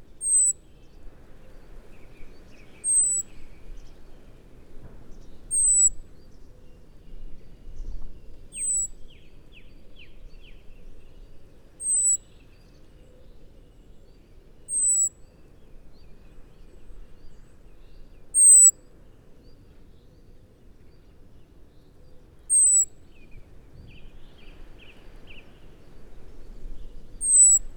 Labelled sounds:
Song Thrush (Turdus philomelos)